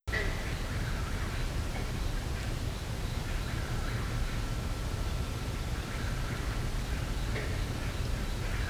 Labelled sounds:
Chuck-will's-widow (Antrostomus carolinensis)
- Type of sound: song
- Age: adult
- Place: Milford Neck Wildlife Area--Big Stone Beach Rd., United States
- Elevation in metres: 0
- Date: 2019-05-11 4:12